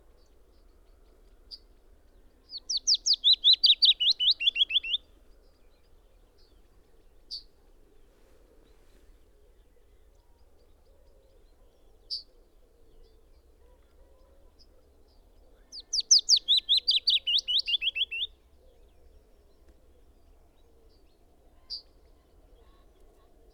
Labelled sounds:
Willow Warbler (Phylloscopus trochilus)
- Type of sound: song
- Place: Ryedale District (near West Lutton), North Yorkshire, England, United Kingdom
- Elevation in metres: 100
- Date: 2017-04-19 06:35